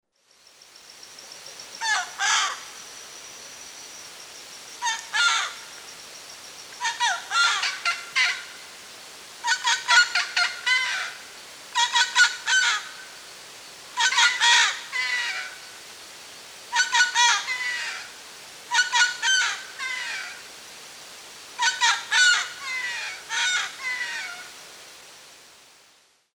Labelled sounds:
Red-throated Caracara (Ibycter americanus)
- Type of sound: call, song
- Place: Guayas: Cerro Blanco, Ecuador
- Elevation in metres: 150
- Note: Moore et al. 2013: Bird Sounds of Ecuador DVD Perched pair